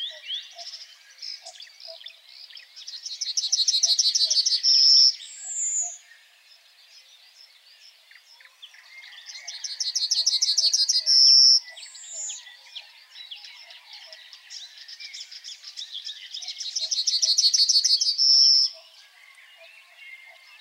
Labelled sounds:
Yellowhammer (Emberiza citrinella)
- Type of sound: song